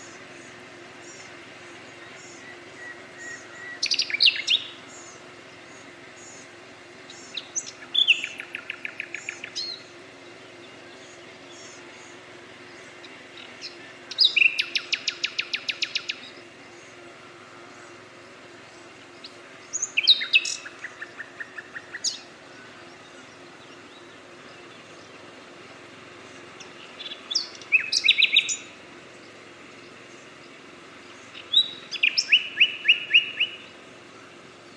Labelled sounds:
Common Nightingale (Luscinia megarhynchos)
- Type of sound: song